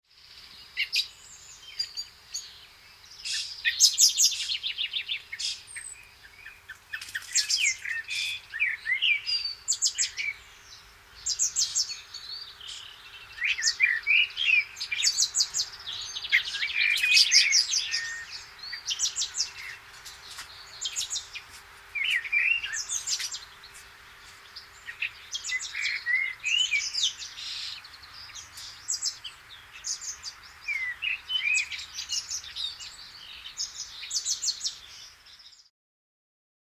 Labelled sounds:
Common Blackbird (Turdus merula)
- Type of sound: call
- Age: juvenile
- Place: Gmina Lipowiec Kościelny (near Mława), mławski, mazowieckie, Poland
- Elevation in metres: 140
- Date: 2018-05-25 19:30